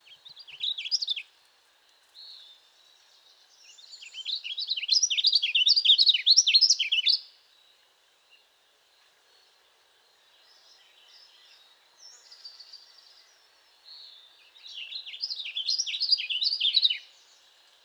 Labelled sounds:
Warbling Vireo (Vireo gilvus)
- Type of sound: song
- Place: San Pablo Etla, Oaxaca, Mexico
- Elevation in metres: 1700
- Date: 2021-05-21 09:00